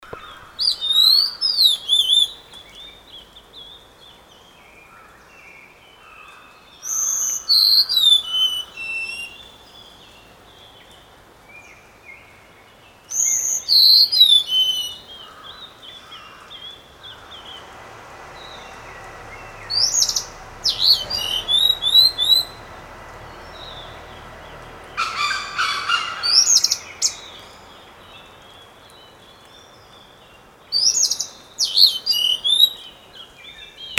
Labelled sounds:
Nilgiri Blue Robin (Sholicola major)
- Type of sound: song
- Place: Ooty, Nilgiris, Tamil Nadu, India
- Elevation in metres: 2200
- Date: 2015-04-15 07:00
- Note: Location close to Ooty town centre: Cairn Hill(??)